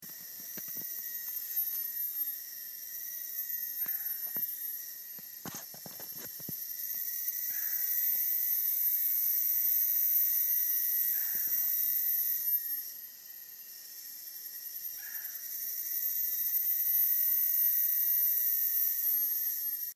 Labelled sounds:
Malayan Banded Pitta (Hydrornis irena)
- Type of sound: call
- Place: Sri Phang Nga National Park, Khura Buri, Chang Wat Phang-nga, Thailand
- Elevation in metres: 70
- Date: 2016-04-14 08:00
- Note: Call from about 50' off a main trail in fairly dense jungle. Saw before it began calling